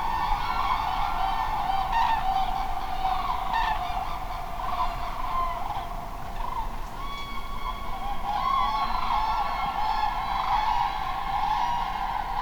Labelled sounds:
Common Crane (Grus grus)
- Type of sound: call